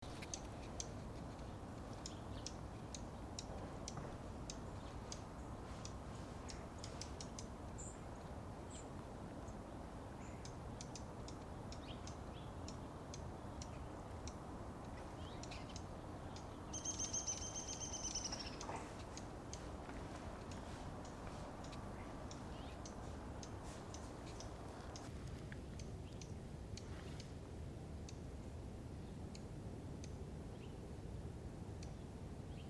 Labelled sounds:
Dark-eyed Junco (Junco hyemalis)
- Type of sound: alarm call
- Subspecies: oreganus
- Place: Fort Collins, Larimer County, Colorado, United States
- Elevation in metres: 1600
- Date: 2016-10-27 09:20
- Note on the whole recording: A migrant or winter visitor, calling at close range (in response to my presence) from low in riparian tree canopy along an irrigation canal in a residential neighborhood. Original recording with some interference spliced out. A second call type (flight call?) is given twice at 0:07. A male eastern Downy Woodpecker (P. p. pubescens) gives clear whinny call at 0:16